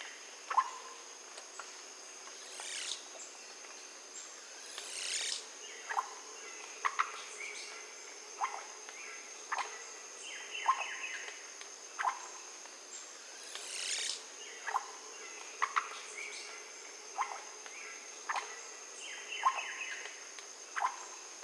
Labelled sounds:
Chestnut-headed Oropendola (Psarocolius wagleri)